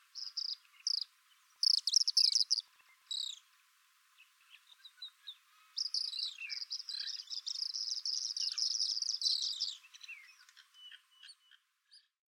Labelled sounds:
African Palm Swift (Cypsiurus parvus)
- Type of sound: flight call
- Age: adult
- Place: City of Matlosana (near Klerksdorp), Southern DC, North West, South Africa
- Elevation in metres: 1300
- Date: 2022-03-21 15:00
- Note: Above palm tree in suburbia